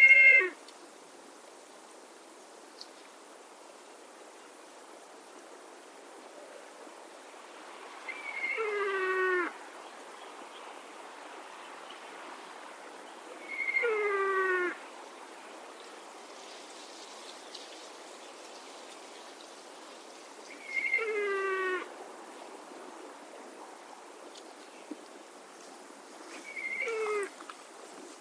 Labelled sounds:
Dusky Grouse (Dendragapus obscurus)
- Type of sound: call